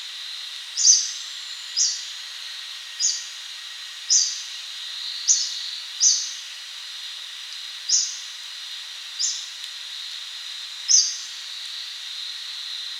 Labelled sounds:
Hume's Leaf Warbler (Phylloscopus humei)
- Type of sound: call